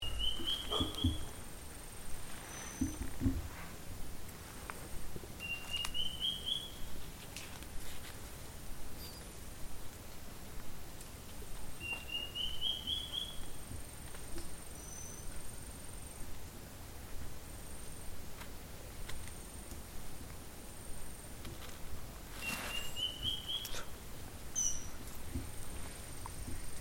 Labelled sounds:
Square-tailed Drongo-Cuckoo (Surniculus lugubris)
- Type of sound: alarm call
- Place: first point count, Teak plantation, Vientiane Prefecture, Laos
- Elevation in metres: 200
- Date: 2018-11-09 07:00
- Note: I heard a male on forest edge, perhaps from understory, near to a large bamboo stand in the surroundings of the Teak plantation. Recording distance was maybe, 10 meters?